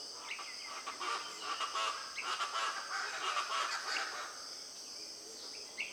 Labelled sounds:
Speckled Chachalaca (Ortalis guttata)
- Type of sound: call
- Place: Manu, Manu, Madre de Dios, Peru
- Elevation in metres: 550
- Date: 2017-10-24 15:00